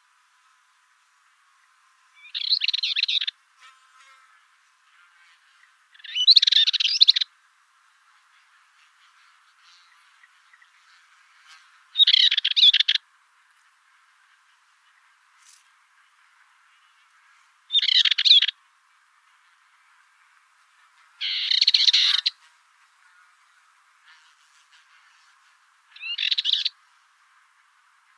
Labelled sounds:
Dartford Warbler (Curruca undata)